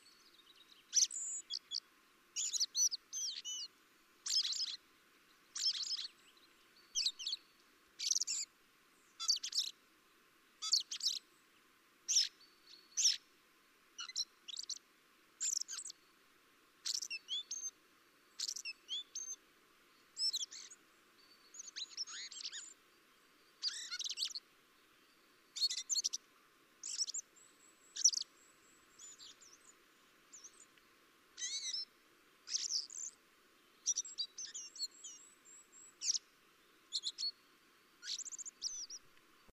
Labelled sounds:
Common Blackbird (Turdus merula)
- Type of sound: song